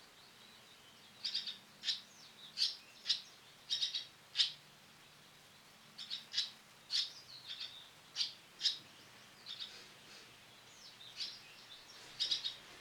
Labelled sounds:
Barn Swallow (Hirundo rustica)